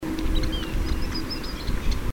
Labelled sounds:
Red-necked Phalarope (Phalaropus lobatus)
- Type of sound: flight call
- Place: saldi pond amreli, India
- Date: 2012-09-15